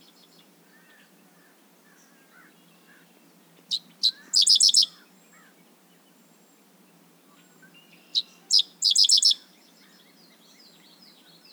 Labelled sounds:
Dickcissel (Spiza americana)
- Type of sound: song